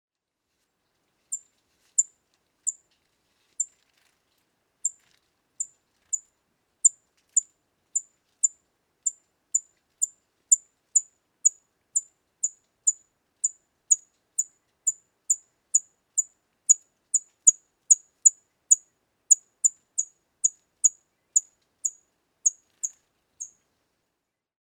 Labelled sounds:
Ashy-throated Warbler (Phylloscopus maculipennis)
- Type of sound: call
- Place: Tungnath, Uttarakhand, India
- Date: 2019-04-21 5:42